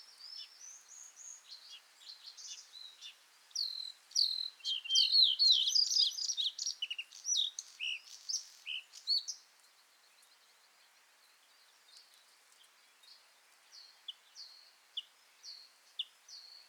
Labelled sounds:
Bluethroat (Luscinia svecica)
- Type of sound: song